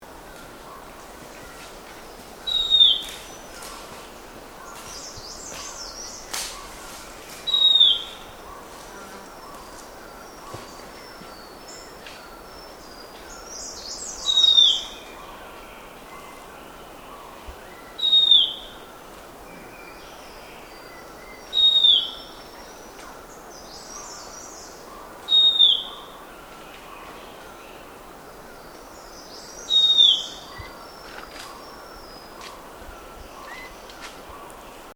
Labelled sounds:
Long-billed Wren-Babbler (Napothera malacoptila)
- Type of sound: song
- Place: Bompu, Arunachal Pradesh, India
- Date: 2009-02-16
- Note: Singing close by at forest edge along road below Bompu Camp, Eagle Nest. Seen several times